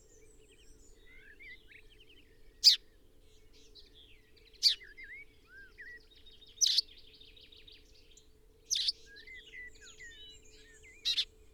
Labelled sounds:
Eurasian Tree Sparrow (Passer montanus)
- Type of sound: call